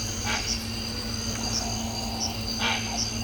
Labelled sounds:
Goliath Heron (Ardea goliath)
- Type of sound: flight call
- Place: Chiredzi, Masvingo Province, Zimbabwe
- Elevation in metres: 190
- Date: 2022-03-29 18:00